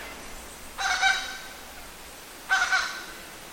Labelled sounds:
Sulawesi Hornbill (Rhabdotorrhinus exarhatus)
- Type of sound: call
- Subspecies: sanfordi
- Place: Bantimurung - Bulusaraung National Park, Maros, South Sulawesi, Indonesia
- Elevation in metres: 240
- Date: 2014-09-07 08:00